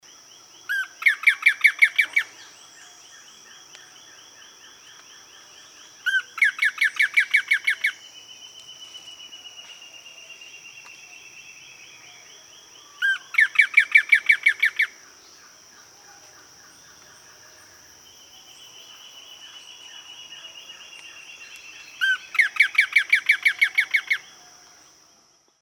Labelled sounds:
Blackish Antbird (Cercomacroides nigrescens)
- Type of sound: call
- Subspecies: ochrogyna
- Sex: male
- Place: Serra dos Carajás. Rio Parauapebas, Brazil
- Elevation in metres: 170
- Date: 2002-02-02 07:47
- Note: Várzea forest, in vine tangle